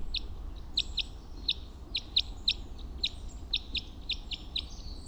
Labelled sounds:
Red Crossbill (Loxia curvirostra)
- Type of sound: flight call
- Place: Arrondissement d'Argentan (near Champsecret), Orne, Normandy, France
- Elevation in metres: 260
- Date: 2023-12-08 12:21